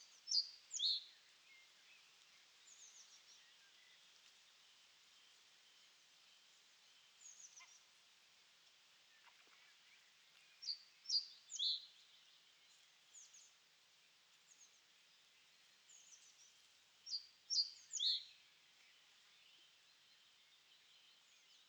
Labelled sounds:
Common Reed Bunting (Emberiza schoeniclus)